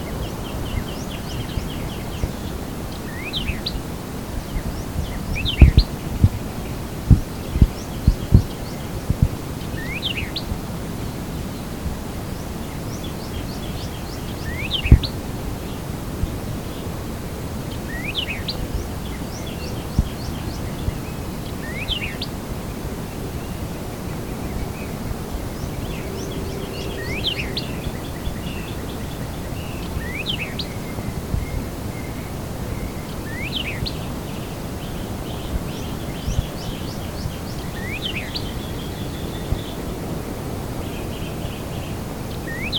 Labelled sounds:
White-eyed Vireo (Vireo griseus)
- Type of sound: song